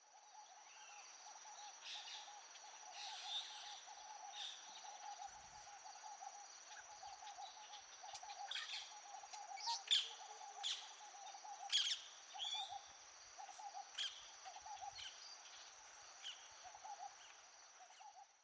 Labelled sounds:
Rose-ringed Parakeet (Psittacula krameri)
- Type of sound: flight call
- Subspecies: krameri
- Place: Ngalou, Palmarin, Fatick, Senegal
- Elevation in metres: 2
- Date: 2015-11-27 09:00
- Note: Single "pop" call at 0:09 is likley Vieillot's Barbet